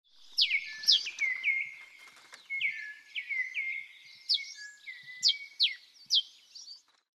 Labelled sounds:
Tacazze Sunbird (Nectarinia tacazze)
- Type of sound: call
- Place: Harenna Forest, Ethiopia
- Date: 2015-12-10 11:00